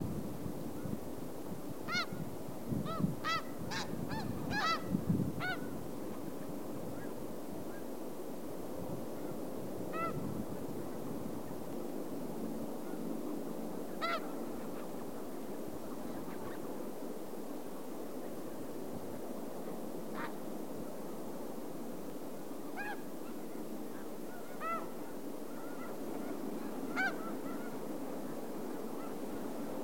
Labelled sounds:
Snow Goose (Anser caerulescens)
- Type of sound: call
- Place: Havasu NWR, Mohave County, Arizona, United States
- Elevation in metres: 140
- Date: 2013-02-03 11:15
- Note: Calls of a few foraging birds among a larger flock